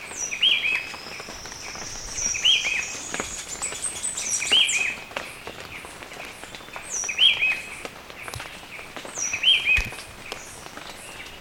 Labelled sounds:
Grey-breasted Wood Wren (Henicorhina leucophrys)